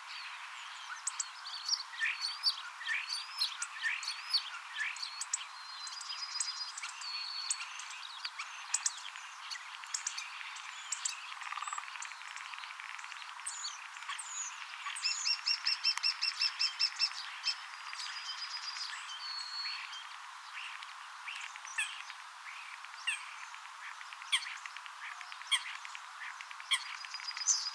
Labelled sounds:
Common Starling (Sturnus vulgaris)
- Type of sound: song